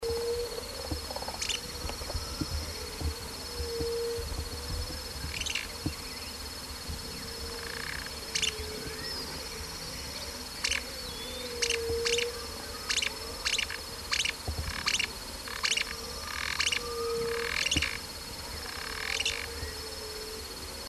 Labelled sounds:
Tawny-crowned Pygmy Tyrant (Euscarthmus meloryphus)
- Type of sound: song
- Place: rio javaés e arredores, Lagoa da Confusão, Tocantins, Brazil
- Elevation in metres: 180
- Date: 2017-07-08 07:00